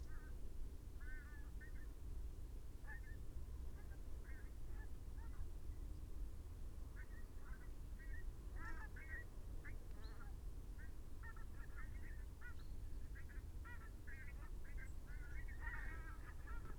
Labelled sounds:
Pink-footed Goose (Anser brachyrhynchus)